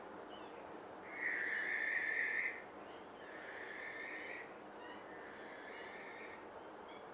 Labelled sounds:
Western Barn Owl (Tyto alba)
- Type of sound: call
- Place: Montsià (near Riumar), Tarragona, Catalunya, Spain
- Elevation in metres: 0
- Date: 2023-03-26 02:00